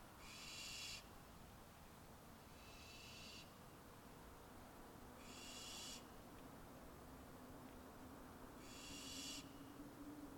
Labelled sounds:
Western Barn Owl (Tyto alba)